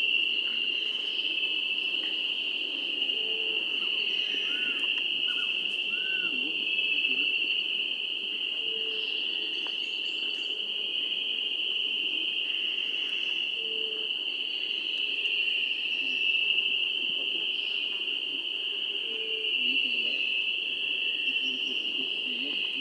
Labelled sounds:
White-tipped Quetzal (Pharomachrus fulgidus)
- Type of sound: song